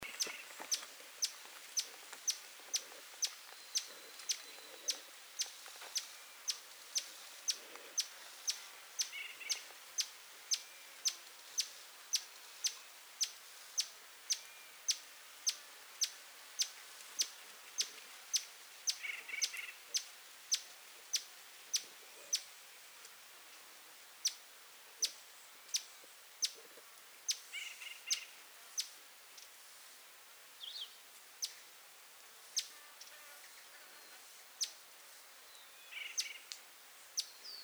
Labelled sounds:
Plain-capped Starthroat (Heliomaster constantii)
- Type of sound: call
- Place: Madera Canyon, Santa Cruz Co., Arizona, United States
- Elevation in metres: 1500
- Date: 2014-08-25 09:30
- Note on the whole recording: Response by the same individual as in XC193253, and a second bird, to an imitation of Glaucidium brasilianum, Both perched about 4m up in juniper amid Oak-Juniper-Sycamore canyon vegetation. When one flew and called, the other called louder and at a deeper pitch